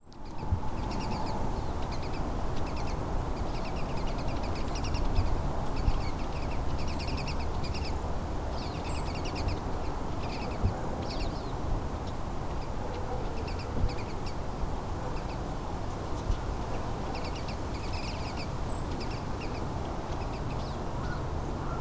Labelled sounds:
Pine Siskin (Spinus pinus)
- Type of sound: call
- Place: Lacey Township, Ocean County, New Jersey, United States
- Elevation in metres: 10
- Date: 2019-01-02 08:00
- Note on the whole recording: Flock of 110 Pine Siskins at feeders